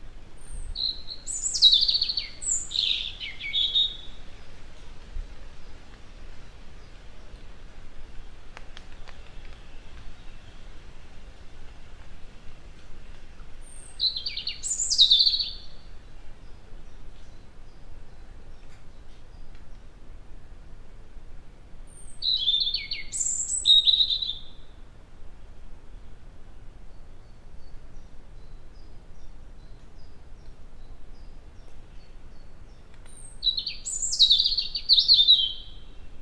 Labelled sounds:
European Robin (Erithacus rubecula)
- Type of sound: song